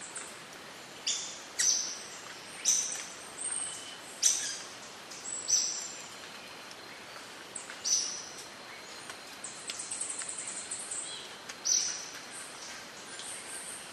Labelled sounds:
Ornate Flycatcher (Myiotriccus ornatus)
- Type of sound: call